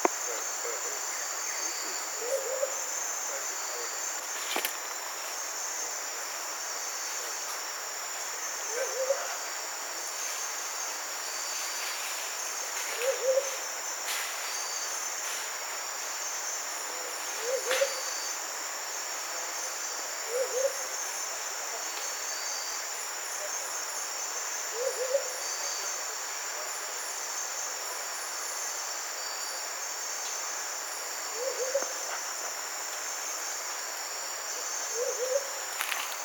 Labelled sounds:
White-faced Cuckoo-Dove (Turacoena manadensis)
- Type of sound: call